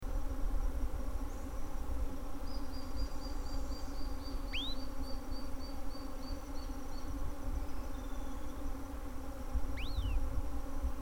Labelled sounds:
Long-tailed Tyrant (Colonia colonus)
- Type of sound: song
- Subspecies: colonus
- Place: Forestal Belga (Cruce Caballero), San Pedro, Misiones, Argentina
- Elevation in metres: 420
- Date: 2019-10-19 10:00
- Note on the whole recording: BLL535-29 "AVES ARGENTINAS/AOP Inventario Fauna"